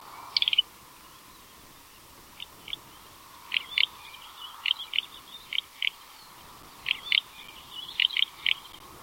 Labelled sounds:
Red-rumped Wheatear (Oenanthe moesta)
- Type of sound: call
- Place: Zaida, Khenifra Province, Meknes-Tafilalet, Morocco
- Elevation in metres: 1500
- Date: 2012-04-28 06:00